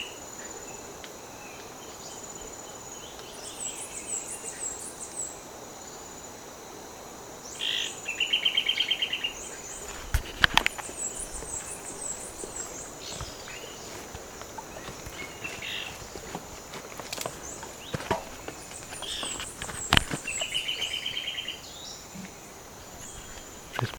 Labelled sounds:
Dusky Antbird (Cercomacroides tyrannina)
- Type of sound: song